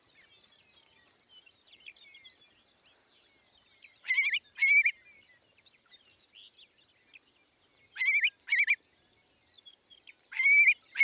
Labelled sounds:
Long-billed Curlew (Numenius americanus)